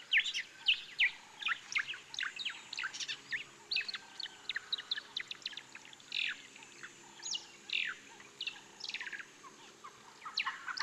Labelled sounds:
Kalahari Scrub Robin (Cercotrichas paena)
- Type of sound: song